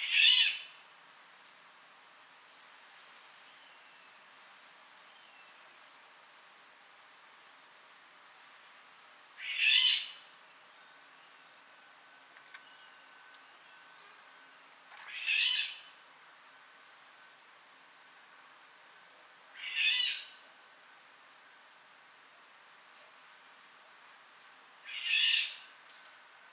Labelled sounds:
Eurasian Golden Oriole (Oriolus oriolus)
- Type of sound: call